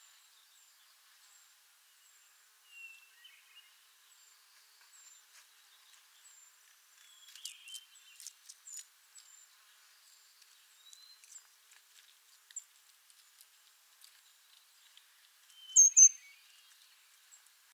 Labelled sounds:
Brown Creeper (Certhia americana)
- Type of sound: call